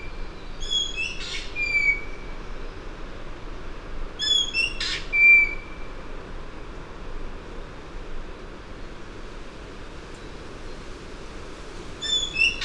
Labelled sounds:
Indochinese Green Magpie (Cissa hypoleuca)
- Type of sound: song